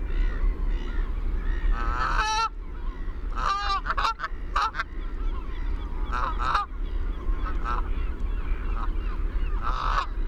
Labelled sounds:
Canada Goose (Branta canadensis)
- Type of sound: call